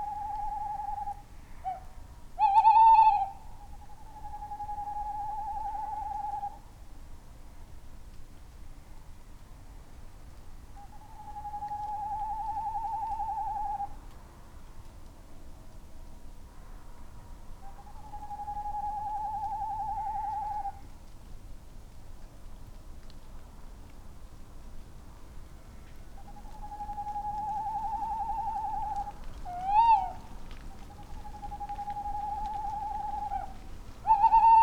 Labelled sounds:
Tawny Owl (Strix aluco)